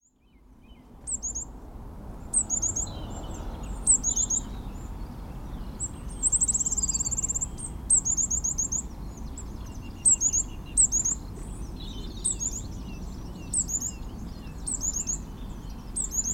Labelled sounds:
Coal Tit (Periparus ater)
- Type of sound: alarm call, call
- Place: Helen's Bay, Ards and North Down, Northern Ireland, United Kingdom
- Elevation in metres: 30
- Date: 2023-04-13 10:30